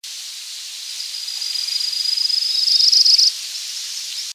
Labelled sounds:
Plumbeous Water Redstart (Phoenicurus fuliginosus)
- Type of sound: song
- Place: Foping Nature Reserve, Qinling Mountains, Shaanxi, China
- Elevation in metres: 1600
- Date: 2009-04-14